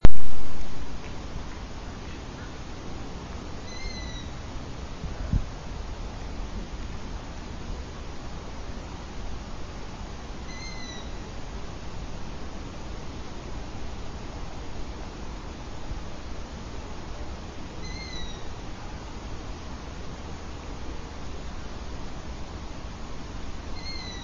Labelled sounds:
Long-eared Owl (Asio otus)
- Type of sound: begging call
- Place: Maashorst - Brobbelbies, Netherlands
- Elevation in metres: 20
- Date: 2012-06-29 23:28